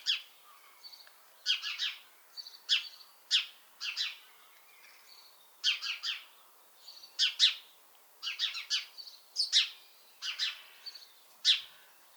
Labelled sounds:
House Sparrow (Passer domesticus)
- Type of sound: song